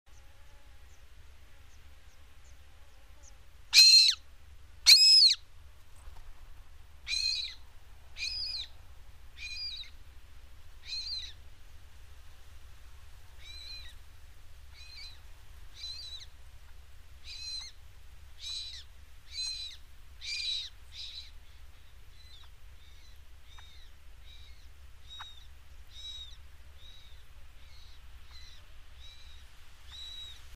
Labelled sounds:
Montagu's Harrier (Circus pygargus)
- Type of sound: call
- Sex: female, male
- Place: Sierra Norte de Sevilla (near Gerena), Sevilla, Andalucía, Spain
- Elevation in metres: 60
- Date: 2017-04-06